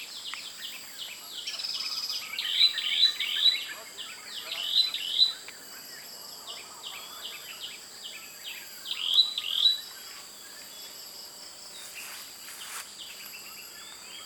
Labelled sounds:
Dark-necked Tailorbird (Orthotomus atrogularis)